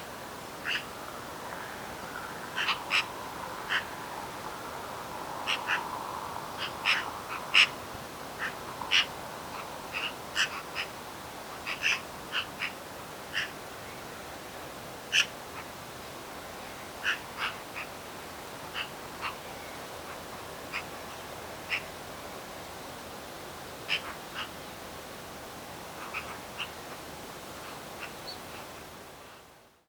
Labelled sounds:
Eurasian Magpie (Pica pica)